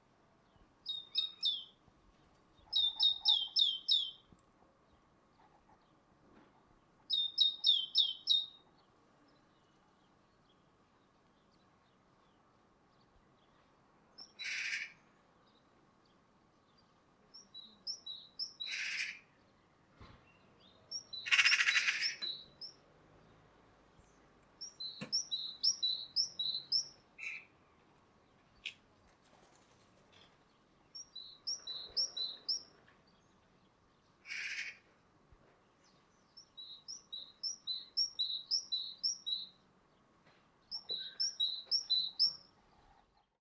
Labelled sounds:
Great Tit (Parus major)
- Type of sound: song